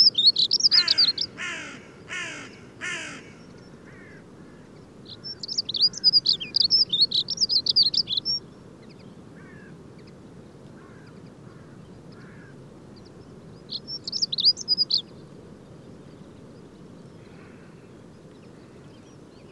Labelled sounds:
Dunnock (Prunella modularis)
- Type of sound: song